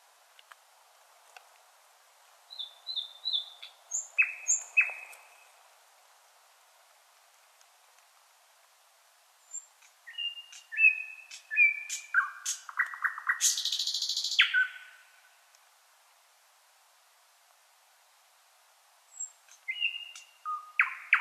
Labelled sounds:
Thrush Nightingale (Luscinia luscinia)
- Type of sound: song